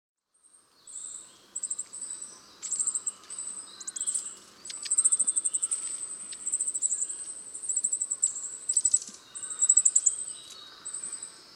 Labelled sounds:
Asian Stubtail (Urosphena squameiceps)
- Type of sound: begging call, call
- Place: Mi-ike, Miyazaki Prefecture, Japan
- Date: 2015-05-23 11:00